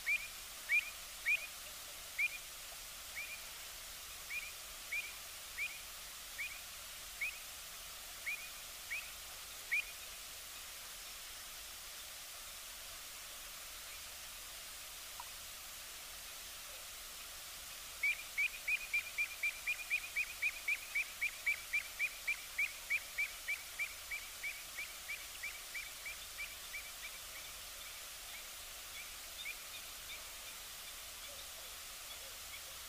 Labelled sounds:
Pied Avocet (Recurvirostra avosetta)